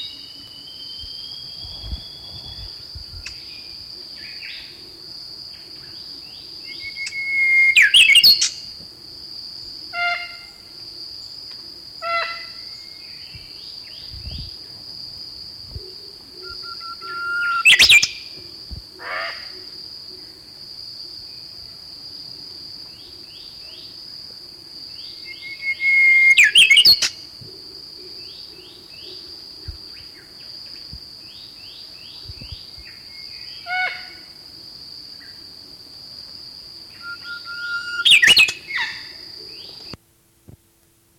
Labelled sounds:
Fiji Bush Warbler (Horornis ruficapilla)
- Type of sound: song